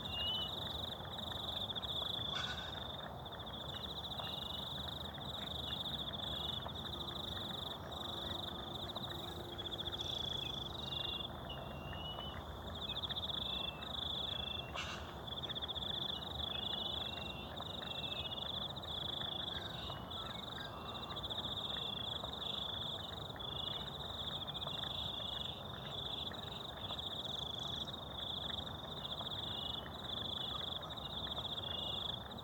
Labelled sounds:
Little Grassbird (Poodytes gramineus)
- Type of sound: call